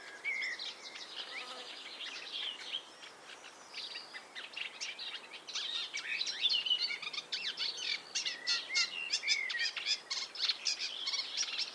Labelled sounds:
Eurasian Reed Warbler (Acrocephalus scirpaceus)
- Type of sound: song